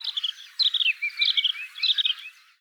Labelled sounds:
Long-billed Crombec (Sylvietta rufescens)
- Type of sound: call
- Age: adult
- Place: City of Matlosana, Southern DC, North West, South Africa
- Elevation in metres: 1400
- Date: 2019-11-09 06:00